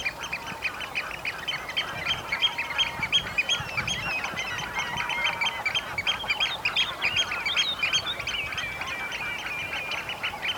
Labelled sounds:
Eurasian Oystercatcher (Haematopus ostralegus)
- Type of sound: display song